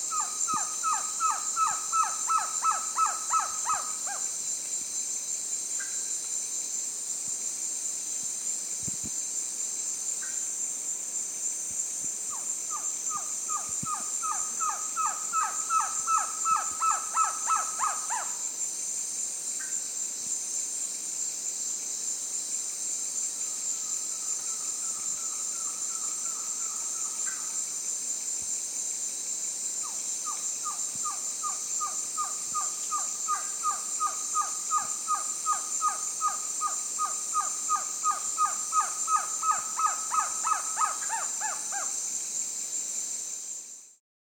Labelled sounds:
Green-backed Trogon (Trogon viridis)
- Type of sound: song